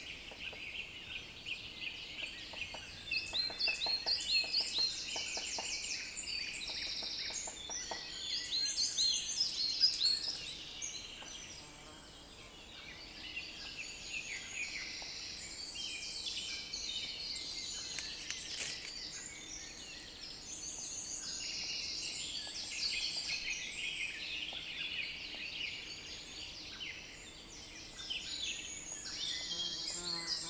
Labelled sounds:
Great Spotted Woodpecker (Dendrocopos major)